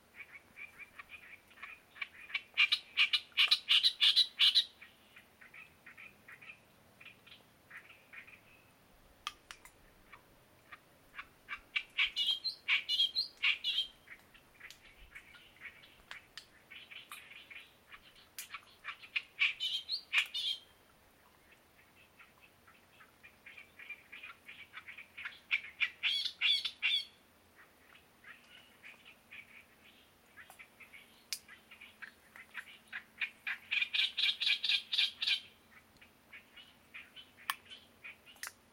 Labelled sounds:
Clamorous Reed Warbler (Acrocephalus stentoreus)
- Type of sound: song
- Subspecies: brunnescens
- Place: Tiab, Hormozgan Province, Iran
- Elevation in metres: 0
- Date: 2019-02-08 09:00